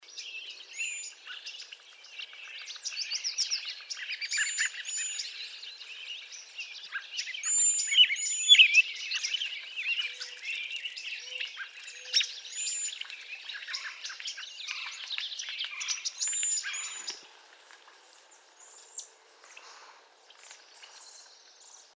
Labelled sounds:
Cedar Waxwing (Bombycilla cedrorum)
- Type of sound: call
- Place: San Bernardino National Wildlife Refuge, Cochise County, Arizona, United States
- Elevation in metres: 1100
- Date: 2019-03-23 07:04